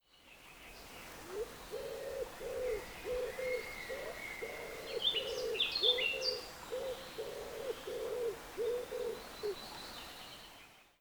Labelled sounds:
Common Wood Pigeon (Columba palumbus)
- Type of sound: song
- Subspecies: azorica
- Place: Azores, Portugal
- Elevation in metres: 500
- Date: 2015-07-04 16:00
- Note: Same bird as XC257180